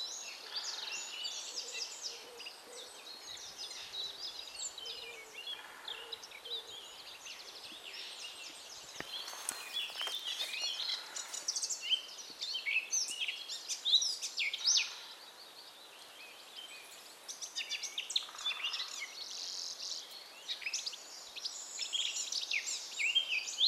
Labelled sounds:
Lesser Redpoll (Acanthis cabaret)